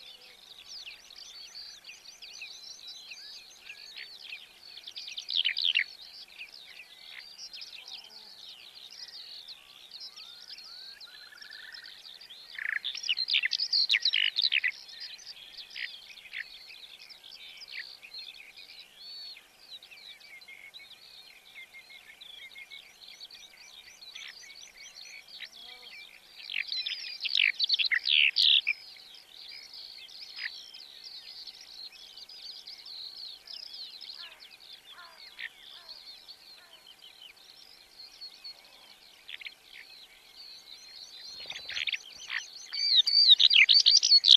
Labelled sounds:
Eurasian Skylark (Alauda arvensis)